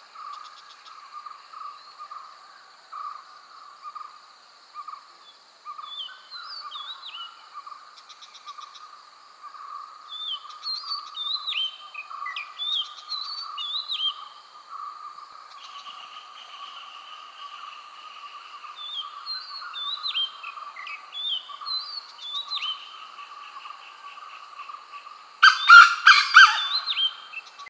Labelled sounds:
Grey Junglefowl (Gallus sonneratii)
- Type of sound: song